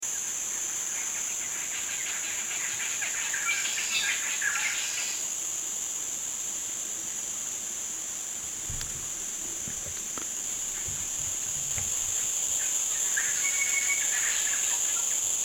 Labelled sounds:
Spangled Drongo (Dicrurus bracteatus)
- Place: Bingil Bay, Queensland, Australia
- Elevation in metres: 30
- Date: 2021-04-04 06:45